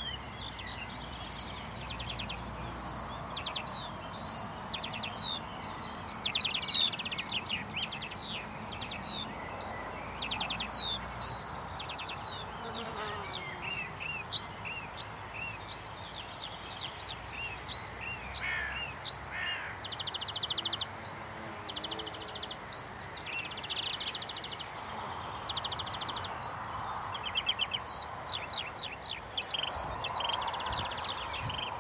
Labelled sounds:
Eurasian Skylark (Alauda arvensis)
- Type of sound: song